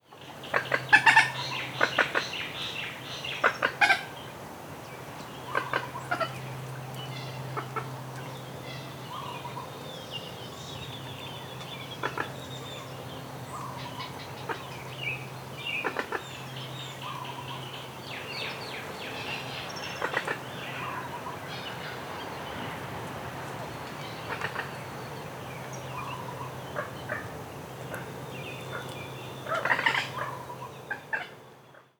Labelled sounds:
Common Moorhen (Gallinula chloropus)
- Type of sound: call
- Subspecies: pyrrhorrhoa
- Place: Etang du Gol, Saint-Louis, Reunion Island, France
- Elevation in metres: 10
- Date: 2017-09-24 09:40
- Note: High-pass filtered (250Hz, 12dB)